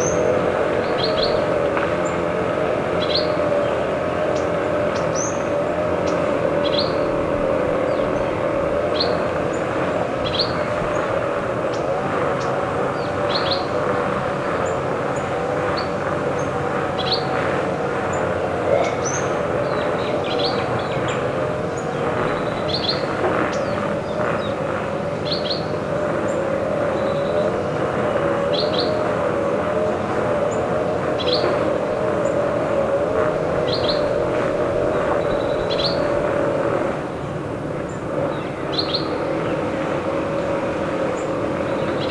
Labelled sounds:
Yellow-throated Euphonia (Euphonia hirundinacea)
- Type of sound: call